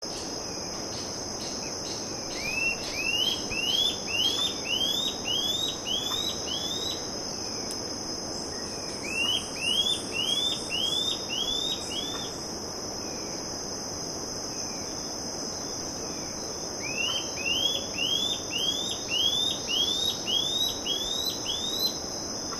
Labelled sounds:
Common Scale-backed Antbird (Willisornis poecilinotus)
- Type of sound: song
- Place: Nuevo Mundo, Resguardo Indígena Jardín de la Sierra, Orito, Putumayo, Colombia
- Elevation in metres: 900
- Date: 2016-07-21 09:30
- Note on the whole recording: same bird as XC333575